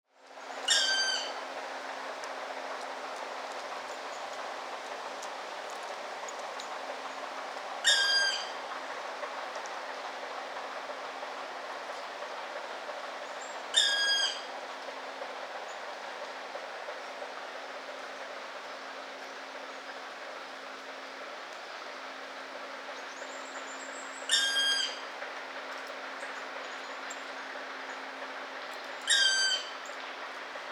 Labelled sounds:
Black Woodpecker (Dryocopus martius)
- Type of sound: call
- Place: L'âne qui vole (near Cordes-sur-Ciel), Tarn, Occitanie, France
- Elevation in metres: 180
- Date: 2022-09-23 12:25
- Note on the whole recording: Same bird as XC750179. High-pass filtered. ls-12 + stereo esm aom5024